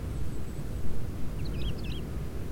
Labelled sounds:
Woodlark (Lullula arborea)
- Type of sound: flight call
- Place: Chaudfontaine, Liège, Wallonie, Belgium
- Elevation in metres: 100
- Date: 2021-10-26 10:48